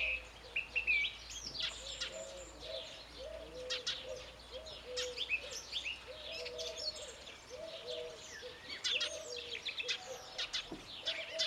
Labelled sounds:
Song Thrush (Turdus philomelos)
- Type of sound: song